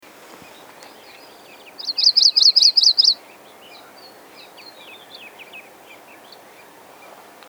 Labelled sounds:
Buff-throated Warbler (Phylloscopus subaffinis)
- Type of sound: song
- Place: Emei Feng summit, China
- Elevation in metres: 1500
- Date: 2019-05-16 09:30